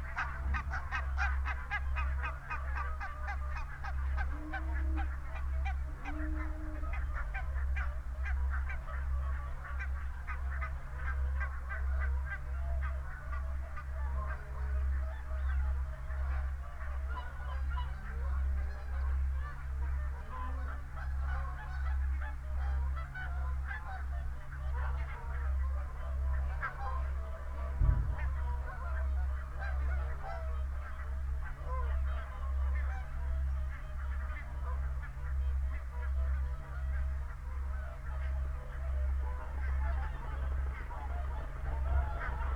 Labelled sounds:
Barnacle Goose (Branta leucopsis)